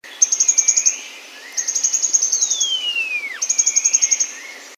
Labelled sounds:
Green-tailed Sunbird (Aethopyga nipalensis)
- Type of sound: song
- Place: Lava, Darjeeling, West Bengal, India
- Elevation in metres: 2100
- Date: 2009-04-29